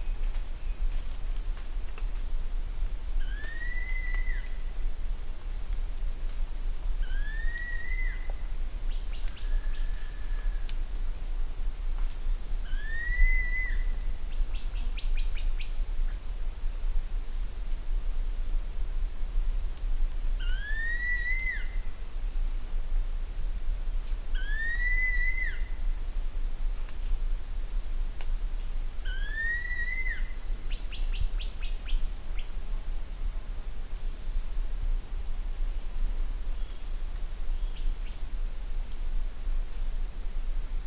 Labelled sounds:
Rufous-tailed Flatbill (Ramphotrigon ruficauda)